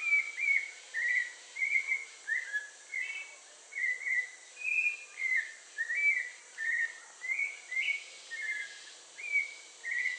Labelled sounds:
Hauxwell's Thrush (Turdus hauxwelli)
- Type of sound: song